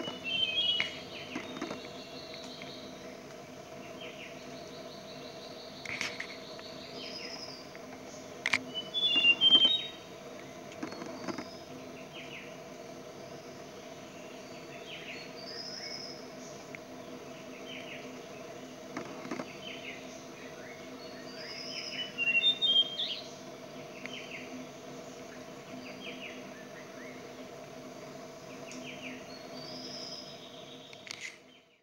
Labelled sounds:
White-tailed Robin (Myiomela leucura)
- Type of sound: song